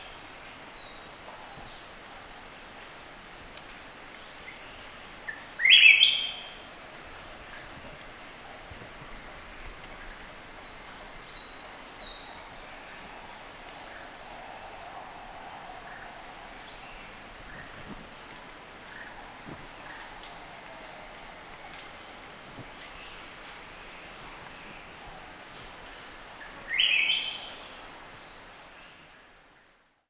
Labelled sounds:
Black-crested Bulbul (Rubigula flaviventris)
- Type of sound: song